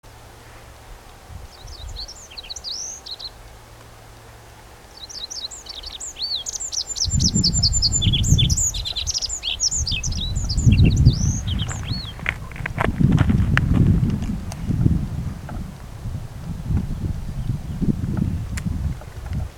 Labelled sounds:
Olive-backed Pipit (Anthus hodgsoni)
- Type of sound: song
- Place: Khonuu, Momskiy Natsional'nyy Ulus, Respublika Sakha (Yakutiya), Russian Federation
- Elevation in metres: 190
- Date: 2021-06-04 08:00